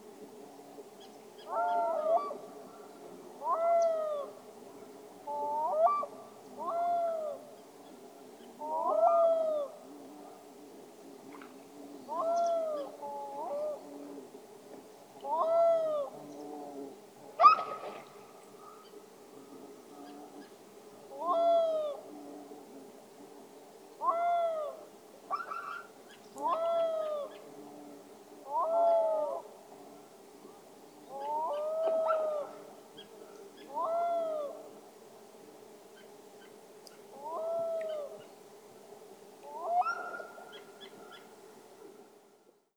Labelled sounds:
Black-throated Loon (Gavia arctica)